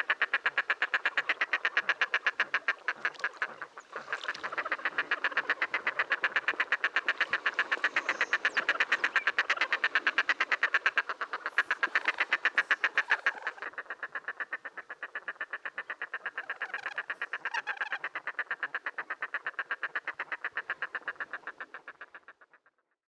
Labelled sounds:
Crested Duck (Lophonetta specularioides)
- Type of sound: call